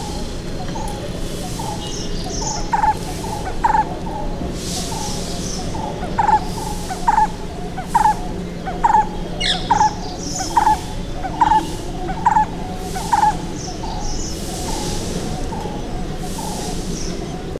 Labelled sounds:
Brown-headed Barbet (Psilopogon zeylanicus)
- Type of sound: song